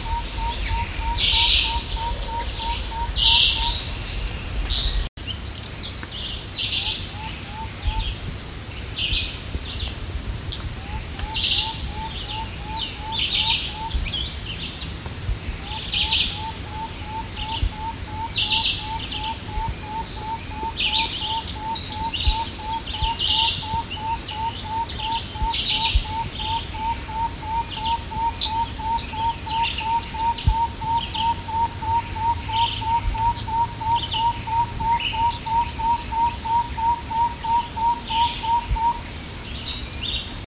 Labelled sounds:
Spotted Bamboowren (Psilorhamphus guttatus)
- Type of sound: song